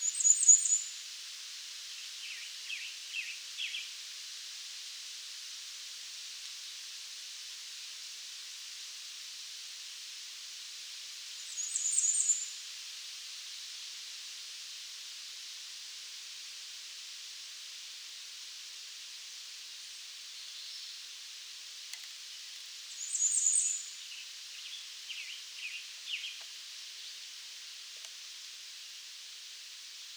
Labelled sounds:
Bay-breasted Warbler (Setophaga castanea)
- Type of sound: song